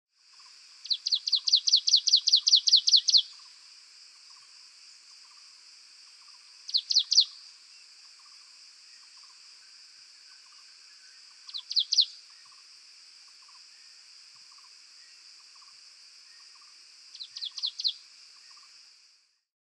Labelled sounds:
Rufescent Prinia (Prinia rufescens)